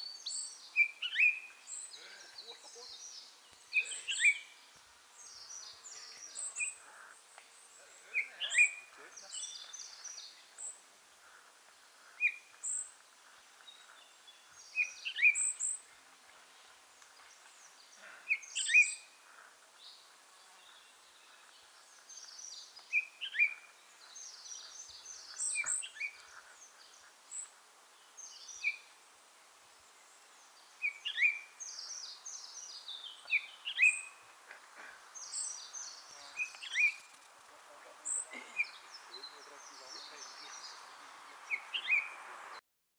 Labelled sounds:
Tenerife Blue Chaffinch (Fringilla teydea)